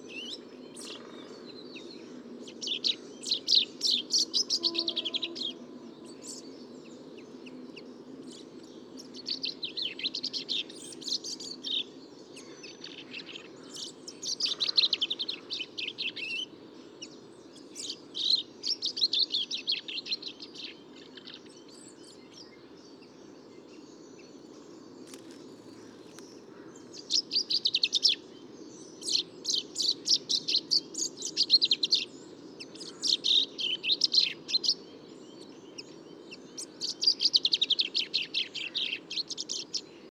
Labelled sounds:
Common Chaffinch (Fringilla coelebs)
- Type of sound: song